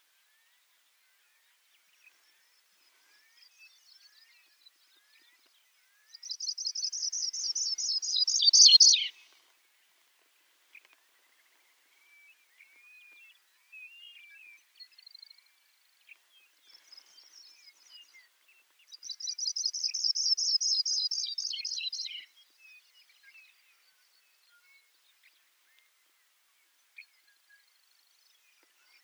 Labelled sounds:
Sprague's Pipit (Anthus spragueii)
- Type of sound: flight song